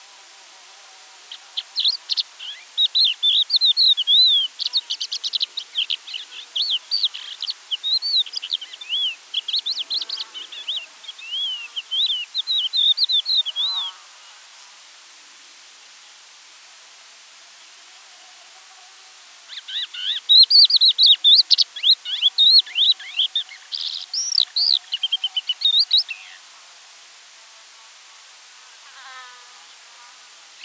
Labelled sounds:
Thekla's Lark (Galerida theklae)
- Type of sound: flight call, imitation, song
- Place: Tudela (near Ablitas), Navarra, Navarra, Spain
- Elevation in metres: 380
- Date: 2018-07-03 07:00